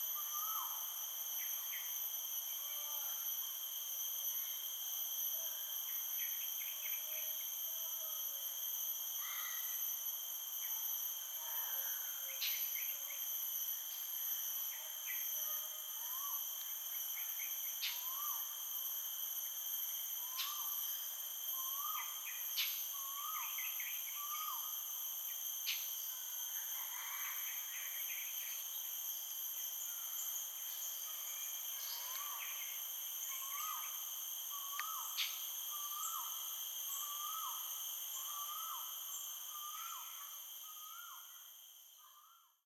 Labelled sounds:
Oriental Dollarbird (Eurystomus orientalis)
- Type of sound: call